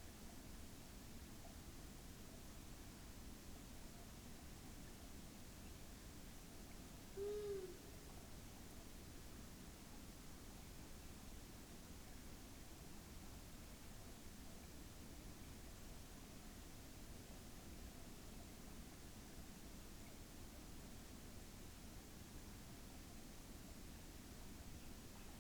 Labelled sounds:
Long-eared Owl (Asio otus)